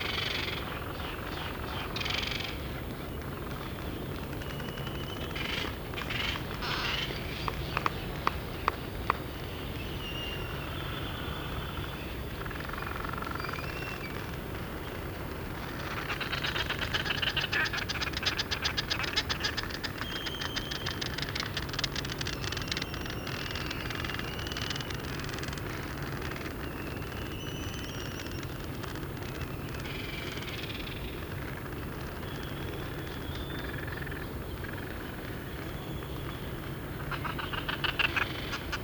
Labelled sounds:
Black Noddy (Anous minutus)
- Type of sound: call